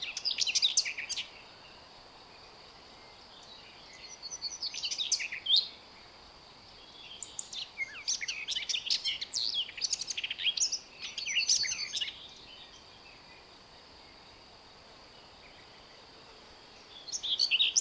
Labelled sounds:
Common Whitethroat (Curruca communis)